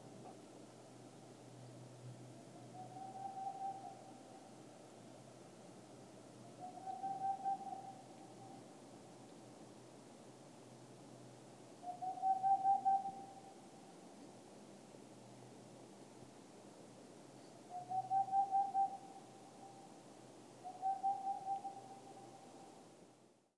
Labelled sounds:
Boreal Owl (Aegolius funereus)
- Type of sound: song